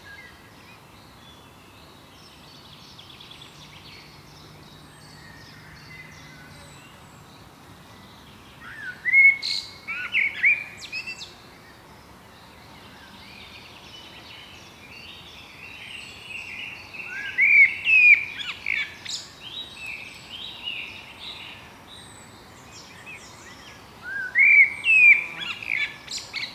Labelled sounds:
Common Blackbird (Turdus merula)
- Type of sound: song